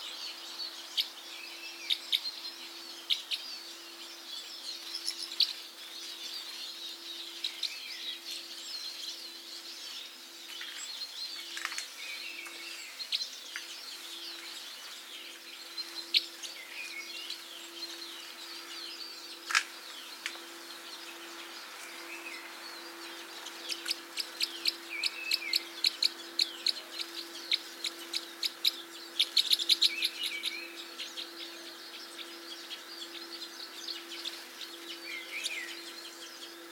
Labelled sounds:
Red Crossbill (Loxia curvirostra)
- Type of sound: call